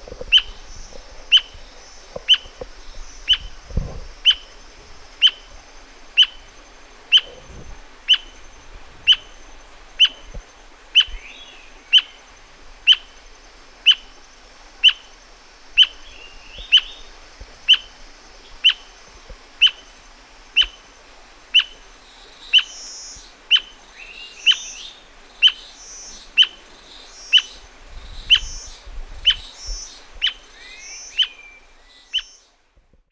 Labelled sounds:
Brasilia Tapaculo (Scytalopus novacapitalis)
- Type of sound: song